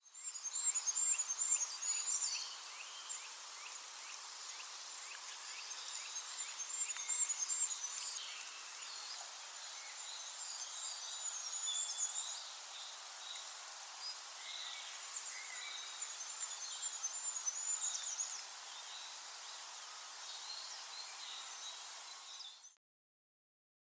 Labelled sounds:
Goldcrest (Regulus regulus)
- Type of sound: song
- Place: Heiligenberg (Heidelberg), Karlsruhe, Baden-Württemberg, Germany
- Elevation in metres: 440
- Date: 2021-03-30 12:00